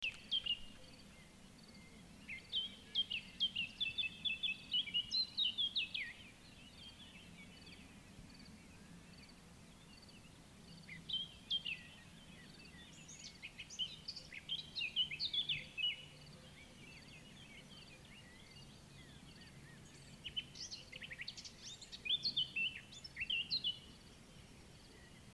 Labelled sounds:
Eurasian Blackcap (Sylvia atricapilla)
- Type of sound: song, mimicry
- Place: St Guillaume, France
- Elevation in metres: 820
- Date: 2011-06-15 8:00
- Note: mimicry : turdus philomelos